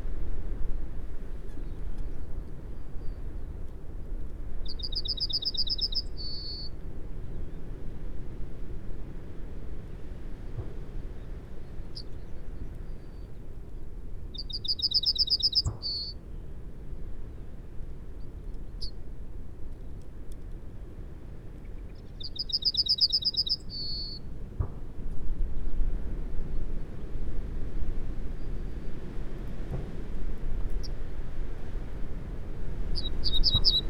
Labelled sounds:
Yellowhammer (Emberiza citrinella)